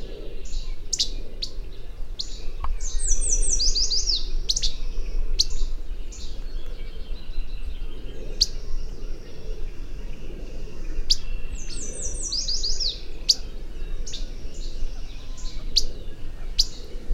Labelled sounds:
Least Flycatcher (Empidonax minimus)
- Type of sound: call